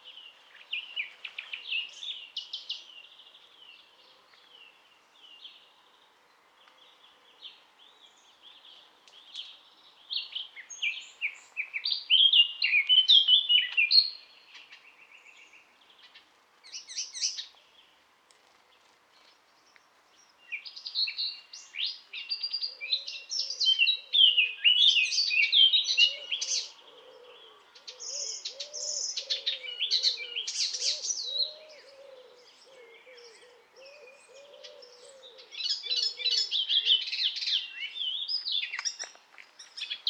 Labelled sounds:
Icterine Warbler (Hippolais icterina)
- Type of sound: song